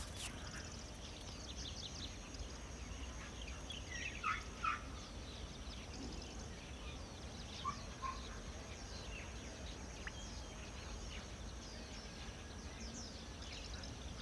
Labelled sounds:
Pallas's Grasshopper Warbler (Helopsaltes certhiola)
- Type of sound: song
- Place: Fengshou road, Dongfang, Hainan, China
- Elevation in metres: 10
- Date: 2023-03-16 07:30